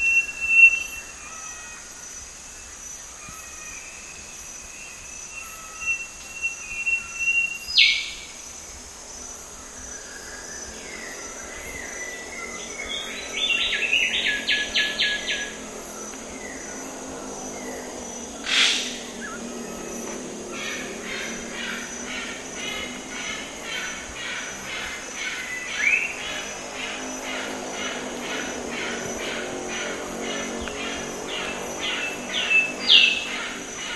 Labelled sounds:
Drab Whistler (Pachycephala griseonota)
- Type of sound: song